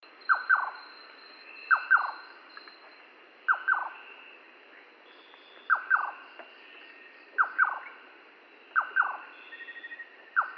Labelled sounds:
Philippine Nightjar (Caprimulgus manillensis)
- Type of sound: song
- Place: Twin Lakes, Negros Oriental, Central Visayas, Philippines
- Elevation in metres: 900
- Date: 2016-05-17 21:00